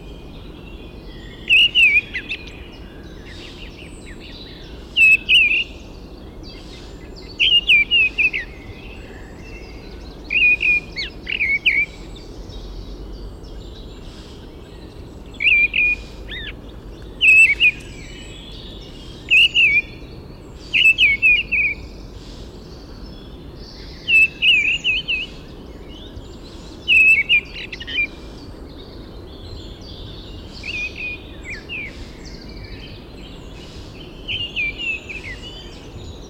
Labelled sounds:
Mistle Thrush (Turdus viscivorus)
- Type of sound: song